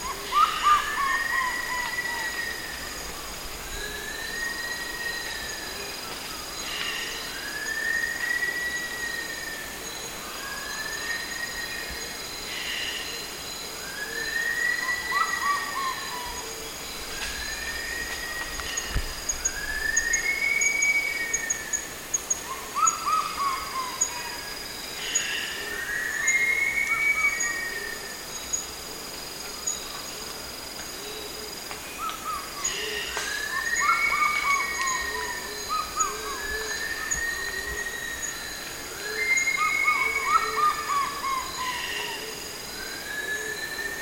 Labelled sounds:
Lilac Kingfisher (Cittura cyanotis)
- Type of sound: song
- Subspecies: cyanotis
- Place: Tangkoko Nature Reserve, Sulawesi, Indonesia
- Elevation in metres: 10
- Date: 2013-09-20 05:30